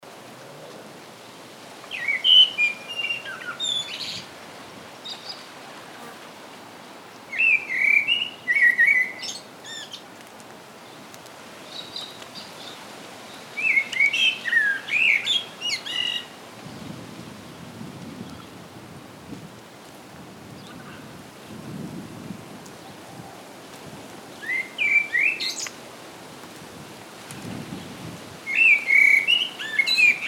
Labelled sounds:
Common Blackbird (Turdus merula)
- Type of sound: song
- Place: Athelstone, Australia
- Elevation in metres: 150
- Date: 2012-10-22 18:45
- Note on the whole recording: Turdus merula merula